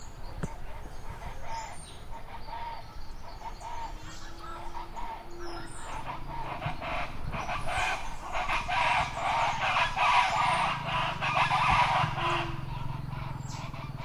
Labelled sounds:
Rufous-headed Chachalaca (Ortalis erythroptera)
- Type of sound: call
- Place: Reserva El Tundo, Sozoranga, Loja, Ecuador
- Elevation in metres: 1700
- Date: 2020-02-07 09:32